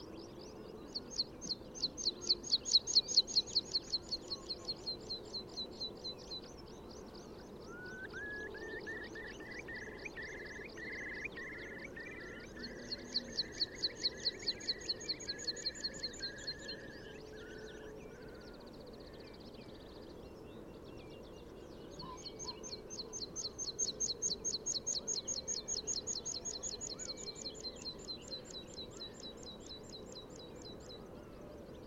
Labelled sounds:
Meadow Pipit (Anthus pratensis)
- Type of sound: song
- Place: Wageningen, Wageningen, Gelderland, Netherlands
- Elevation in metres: 0
- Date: 2020-05-17 07:30